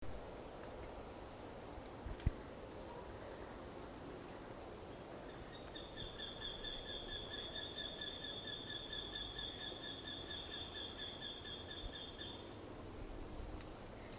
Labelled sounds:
Red-stained Woodpecker (Veniliornis affinis)
- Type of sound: song
- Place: Rio Branco, Rio Branco, Acre, Brazil
- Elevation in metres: 160
- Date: 2014-05-18 09:53